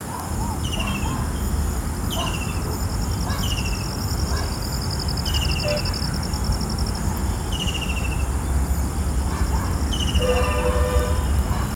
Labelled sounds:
White-throated Kingfisher (Halcyon smyrnensis)
- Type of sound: call, song
- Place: Thailavaram, Kanchipuram, Tamil Nadu, India
- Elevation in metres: 50
- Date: 2017-12-08 17:30